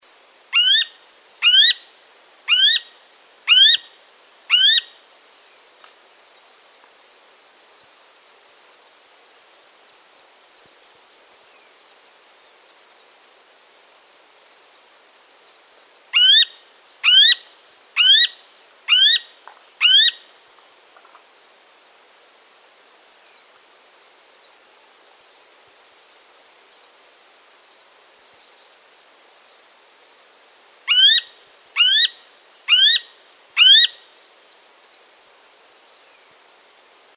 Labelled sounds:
Crimson-mantled Woodpecker (Colaptes rivolii)
- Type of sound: song
- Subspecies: brevirostris
- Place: Yanacocha reserve, Pichincha, Ecuador
- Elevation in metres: 3500
- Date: 2001-04-11 06:30